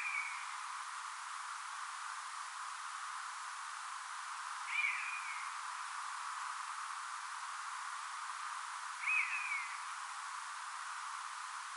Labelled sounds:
Eurasian Jay (Garrulus glandarius)
- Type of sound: call